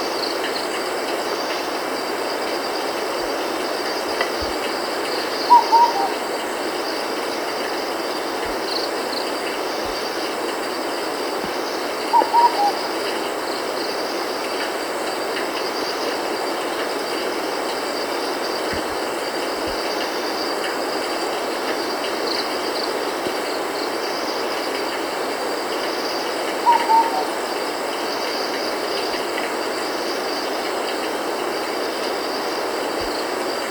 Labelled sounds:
Sulawesi Cuckoo (Cuculus crassirostris)
- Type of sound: song